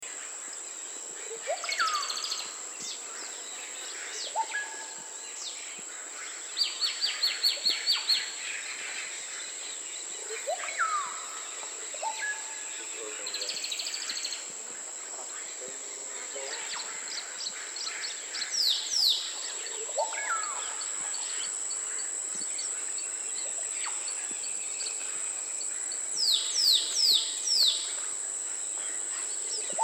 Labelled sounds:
Pale-eyed Blackbird (Agelasticus xanthophthalmus)
- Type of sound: song
- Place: South of Atalaya along road '5S', Junín, Peru
- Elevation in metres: 240
- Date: 2013-09-28 08:08
- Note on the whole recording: Great surprise, new location! Bird well seen in, think, an artifical pond. Drowned forest, dikes. Coordinates exact. Same bird as XC152541. Highpass 300Hz, volume up